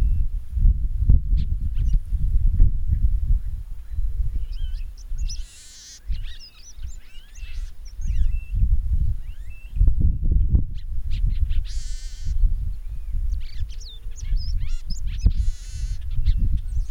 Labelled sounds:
Red-breasted Blackbird (Leistes militaris)
- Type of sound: song